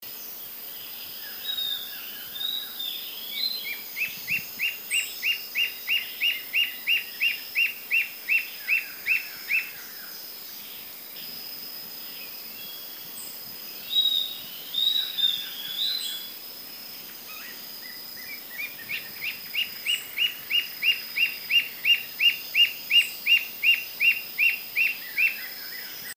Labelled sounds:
Rusty-breasted Nunlet (Nonnula rubecula)
- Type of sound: song
- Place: Estrada do Mingú, Rio Acima, Minas Gerais, Brazil
- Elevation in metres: 1000
- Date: 2011-12-07 05:14